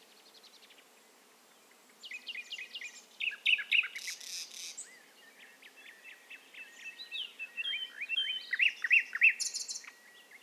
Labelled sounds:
Common Nightingale (Luscinia megarhynchos)
- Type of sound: song